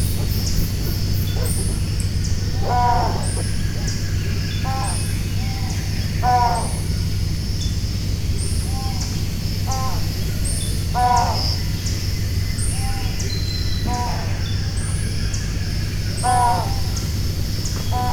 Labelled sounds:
Broad-billed Motmot (Electron platyrhynchum)
- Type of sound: song